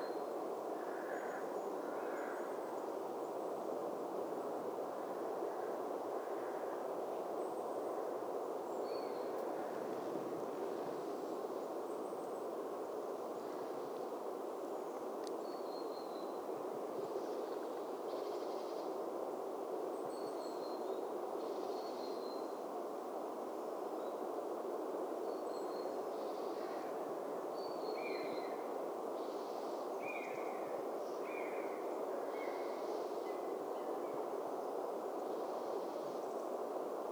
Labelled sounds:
Black Woodpecker (Dryocopus martius)